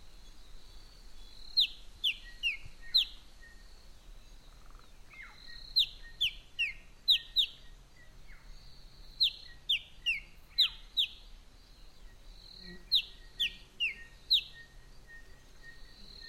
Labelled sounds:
Scarlet-chested Sunbird (Chalcomitra senegalensis)
- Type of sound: song